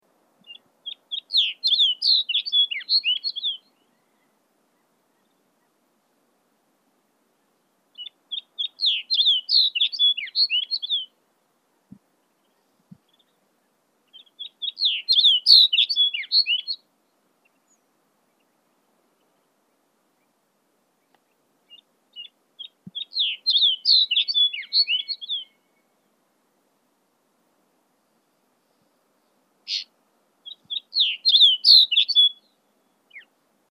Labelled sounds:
Snow Bunting (Plectrophenax nivalis)
- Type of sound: song
- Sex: male
- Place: Longyearbyen, Svalbard, Norway
- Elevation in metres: 0
- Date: 2016-06-02 11:15